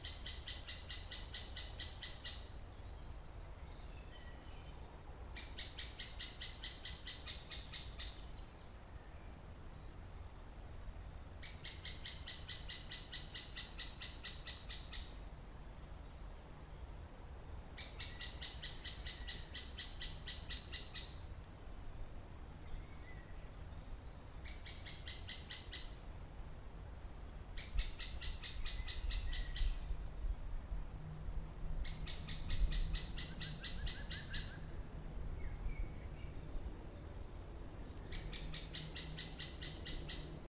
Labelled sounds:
Middle Spotted Woodpecker (Dendrocoptes medius)
- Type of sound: call